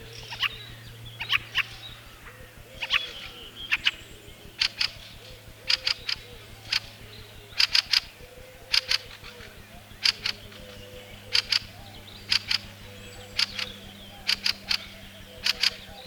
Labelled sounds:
Fieldfare (Turdus pilaris)